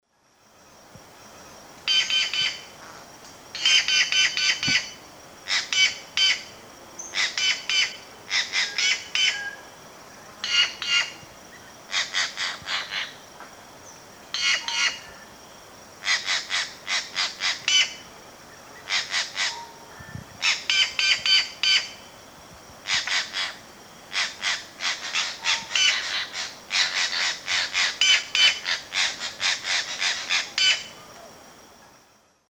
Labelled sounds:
Inca Jay (Cyanocorax yncas)
- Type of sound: call
- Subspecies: longirostris
- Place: Zamora-Chinchipe: El Chorro area, SE of Zumba, Ecuador
- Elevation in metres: 1000